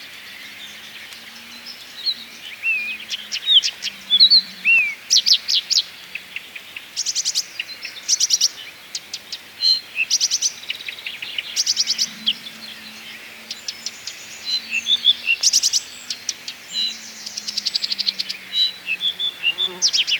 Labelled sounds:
Blyth's Reed Warbler (Acrocephalus dumetorum)
- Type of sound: song
- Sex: male
- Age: adult
- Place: Millingerwaard - Kekerdom, Netherlands
- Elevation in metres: 1
- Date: 2020-06-01 09:57
- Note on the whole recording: Recording duration 10 minutes